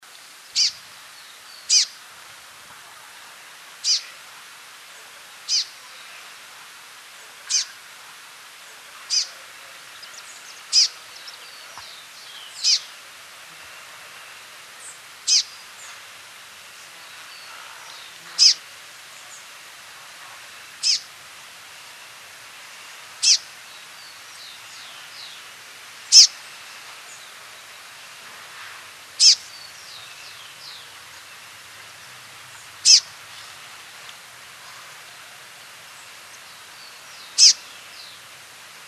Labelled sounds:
Double-collared Seedeater (Sporophila caerulescens)
- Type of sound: call
- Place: Guacuri, Itupeva, São Paulo, Brazil
- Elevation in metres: 800
- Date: 2020-02-19 8:15